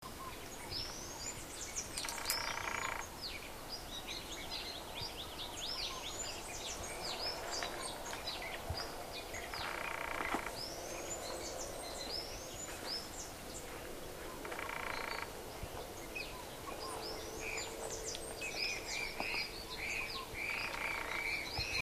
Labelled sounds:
Chestnut Piculet (Picumnus cinnamomeus)
- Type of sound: drumming
- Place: Perico, Riohacha, La Guajira, Colombia
- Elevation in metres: 5
- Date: 2010-02-06 08:30